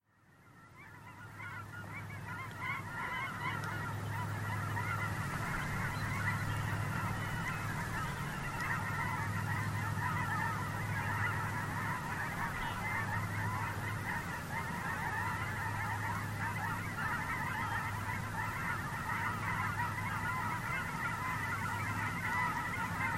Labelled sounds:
Cackling Goose (Branta hutchinsii)
- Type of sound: call, flight call
- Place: Frenchman's Bar Regional Park, Vancouver, Washington, United States
- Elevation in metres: 10
- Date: 2017-02-25 09:55
- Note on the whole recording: Fun story: This recording captures the unseen moment thousands of Cackling Geese took flight. *The flock took flight just after 0:26, and are closest to me starting at 2:07. Please ignore my (attempted) quiet footsteps as I crept closer about 0:50 seconds in, desperate for a peek at what was happening, and my brief diversion from recording at 3:13 to snap a few pictures of a piece of the flock visible in the fog. I cut out the sharpest twig-snaps and ear-splitting shutter clicks, but I wanted to leave in the rest of it for my memory's sake. The weather was very cold, but above freezing. (30-40 degrees Fahrenheit.) Not a hint of wind. And... it was very, very foggy. Total whiteout conditions, with visibility at just about 5 meters for much of the morning. I knew there were Cackling Geese and Sandhill Cranes out in the field in front of me, but they were (at the time) just too far away to see. I was recording their sounds, hoping to get some Cranes in there, when all of a sudden, the distant soundscape exploded. I thought it was a loud truck at first and I was mad at it for interrupting my peaceful recording, but I quickly realized that what I was hearing was no truck. I crept closer to a fencepost and rested my arm that was holding my recorder on top of it. Looking at the spectrogram while I edited this cut is pretty awesome, as "the moment" is pretty sudden, and the birds gradually fly closer and closer to me, eventually coming directly overhead, about 6 meters away. Then, they gradually fly off into the distance again. The fog did eventually clear, and I did get to see the remnant of that flock, along with all the other birds present in this recording, such as my target for the day: the Sandhill Cranes. The only modifications to this recording were amplification in Audacity and careful cuts of any ear-splitting clicks. I left the rest alone, and this is a piece from a 10-minute recording. Habitat: massive fields by the Columbia River in Washington State, USA, set aside specifically for migrating Sandhill Cranes. There just happened to be a huge flock of pure Cackling Geese present when we arrived; no Canadas or larger subspecies present that I could see/hear. I assume most/all are Minima, but because of the heavy fog and my limited experience with any other subspecies, I'm hesitant to stick a definitive label on them. The "Also"s are faint, for the most part, aside from the occasional Sandhill Crane. There may or may not be Tundra Swans and Snow Geese mixed in, as well, for there were a few small flocks (10-20 birds) present that morning